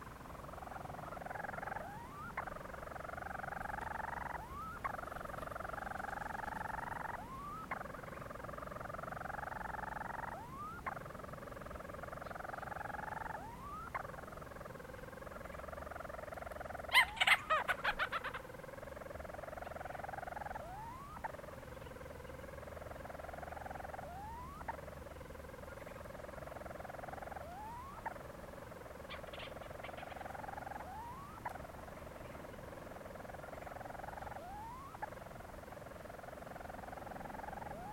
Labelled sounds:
Leach's Storm Petrel (Hydrobates leucorhous)